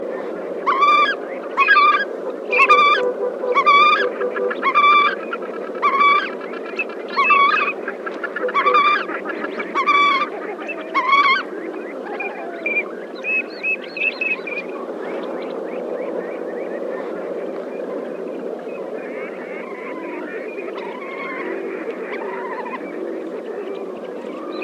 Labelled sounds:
Giant Coot (Fulica gigantea)
- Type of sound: call
- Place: Conococha lake, Ancash, Peru
- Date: 2008-07-27 07:00
- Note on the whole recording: ID certainty 100%. (Archiv. tape 532 side A track 170 seq. A)